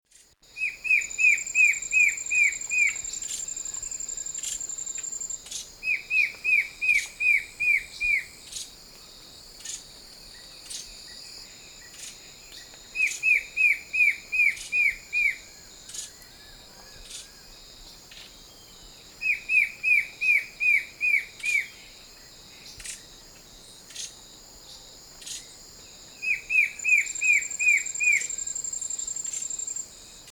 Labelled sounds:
Black-headed Antbird (Percnostola rufifrons)
- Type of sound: song
- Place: Kaw road near Roura, French Guiana
- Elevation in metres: 50
- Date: 2008-06-23 7:30